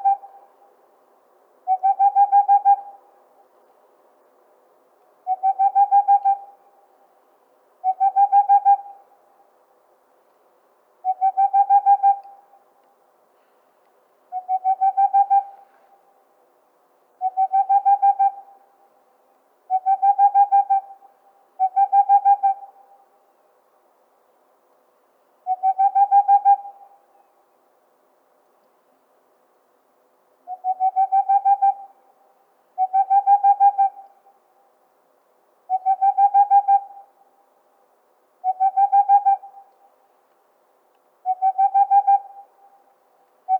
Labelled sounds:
Boreal Owl (Aegolius funereus)
- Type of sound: song